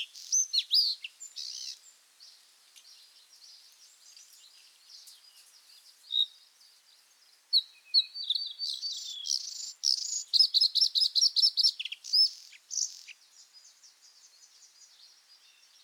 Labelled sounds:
Bluethroat (Luscinia svecica)
- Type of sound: song